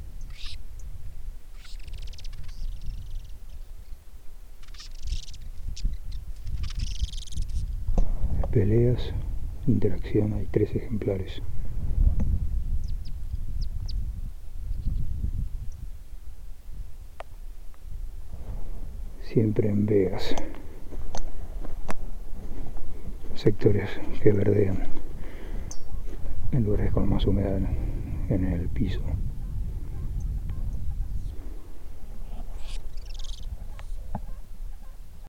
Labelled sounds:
Buff-winged Cinclodes (Cinclodes fuscus)
- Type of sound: song